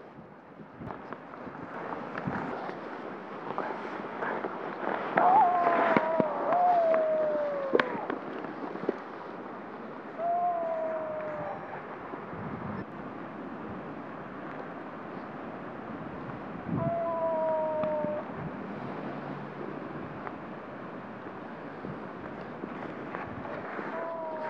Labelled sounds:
Zino's Petrel (Pterodroma madeira)